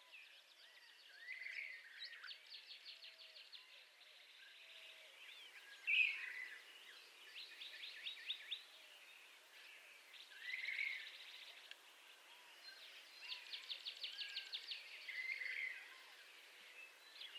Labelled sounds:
Curve-billed Thrasher (Toxostoma curvirostre)